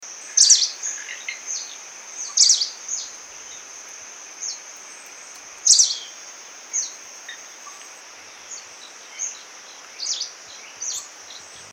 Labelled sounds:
Green Warbler (Phylloscopus nitidus)
- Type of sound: call
- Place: Sinharaja NP, Ratnapura, Sri Lanka
- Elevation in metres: 500
- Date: 2014-12-13